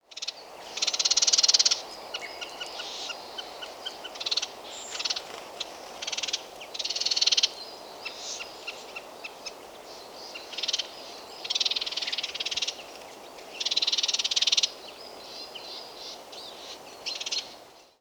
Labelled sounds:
Krüper's Nuthatch (Sitta krueperi)
- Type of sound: call
- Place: Pozantı, Adana, Turkey
- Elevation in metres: 1700
- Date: 2020-12-17 09:05
- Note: High-pass filtered (1000Hz, 6dB). r-05 + pro mini